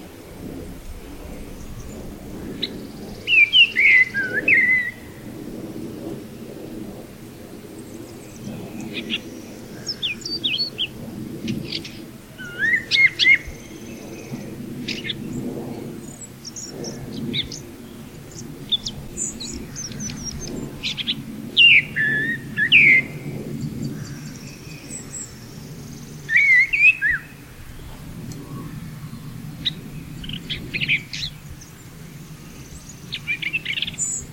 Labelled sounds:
Chinese Thrush (Turdus mupinensis)
- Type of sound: song